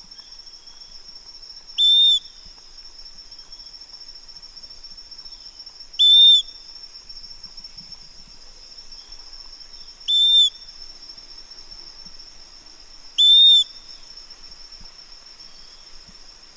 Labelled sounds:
Western Wood Pewee (Contopus sordidulus)
- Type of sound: call